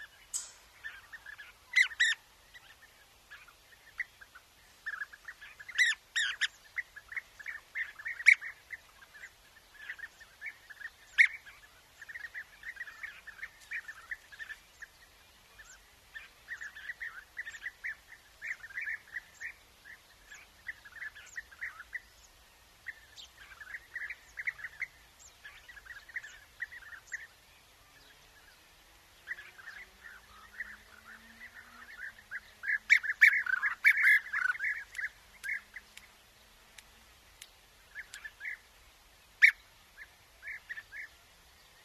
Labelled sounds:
European Bee-eater (Merops apiaster)